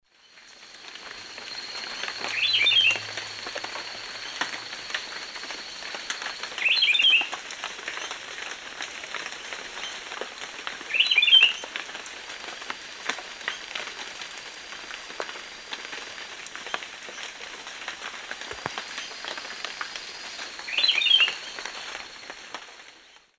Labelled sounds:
Grey-breasted Wood Wren (Henicorhina leucophrys)
- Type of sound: song
- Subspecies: hilaris
- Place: El Oro: Reserva Buenaventura 9 km WNW Piñas, Ecuador
- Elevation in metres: 900